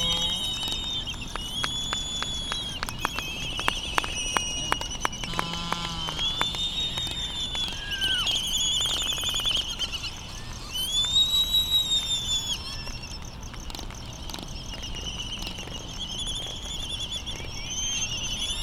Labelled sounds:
Laysan Albatross (Phoebastria immutabilis)